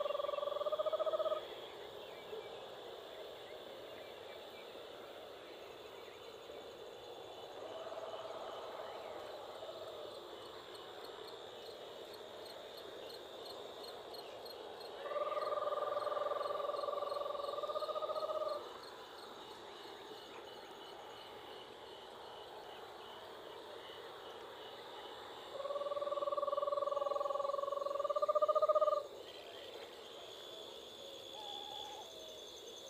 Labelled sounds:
Eastern Screech Owl (Megascops asio)
- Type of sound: song